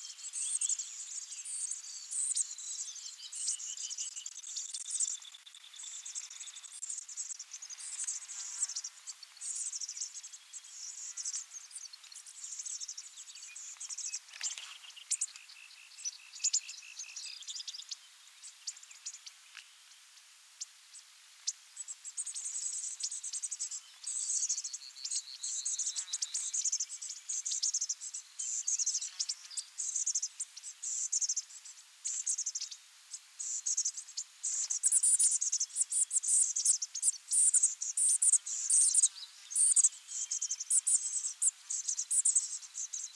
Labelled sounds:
American Bushtit (Psaltriparus minimus)
- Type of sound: call